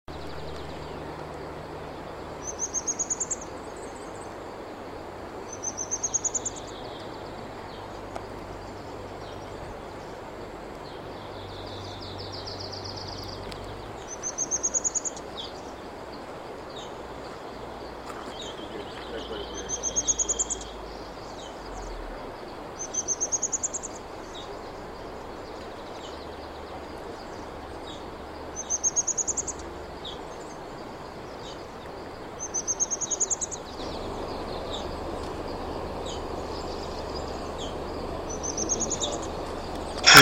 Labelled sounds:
Green Jery (Neomixis viridis)
- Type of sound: song
- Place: Ranomafana National Park, Haute Matsiatra, Fianarantsoa, Madagascar
- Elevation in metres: 1200
- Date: 2013-11-15 06:30